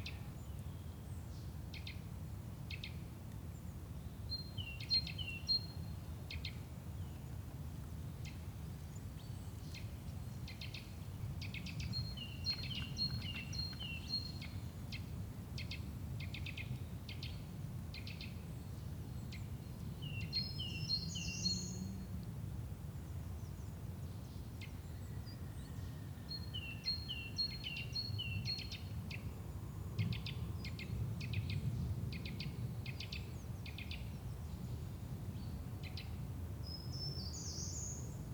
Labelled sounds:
Short-toed Treecreeper (Certhia brachydactyla)